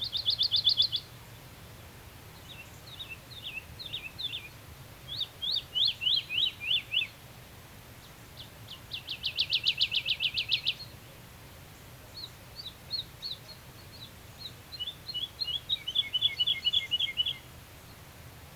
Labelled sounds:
Woodlark (Lullula arborea)
- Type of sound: song